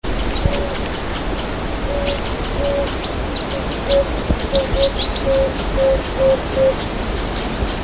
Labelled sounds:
Black-billed Wood Dove (Turtur abyssinicus)
- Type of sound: song
- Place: Mole National Park, Ghana
- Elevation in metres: 200
- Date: 2010-03-06